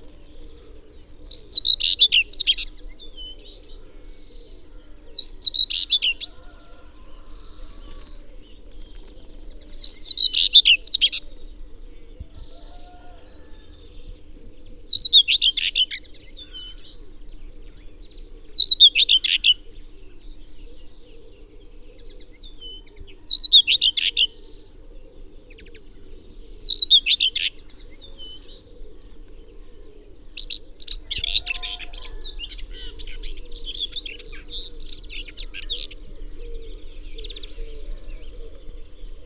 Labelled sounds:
Common Whitethroat (Curruca communis)
- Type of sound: song